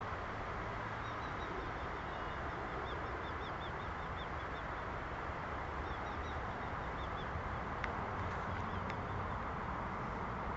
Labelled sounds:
Eurasian Hobby (Falco subbuteo)
- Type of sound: flight call
- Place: Cheboksary, gorod Cheboksary, Chuvashia, Russian Federation
- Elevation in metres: 160
- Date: 2013-08-02 13:00